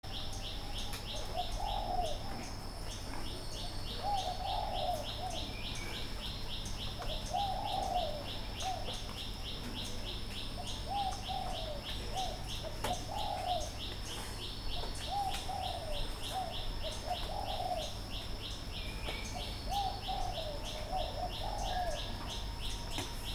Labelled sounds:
Little Spiderhunter (Arachnothera longirostra)
- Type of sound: song
- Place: Doi Pha Hom Pok National Park (near Mae Ai), Mae Ai District, Chiang Mai, Thailand
- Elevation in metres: 1500
- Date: 2018-11-05 06:00